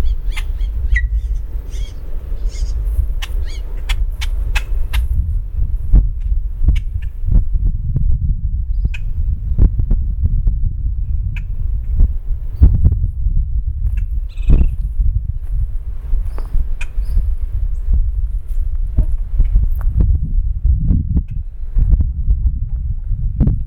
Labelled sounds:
Great-tailed Grackle (Quiscalus mexicanus)
- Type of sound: call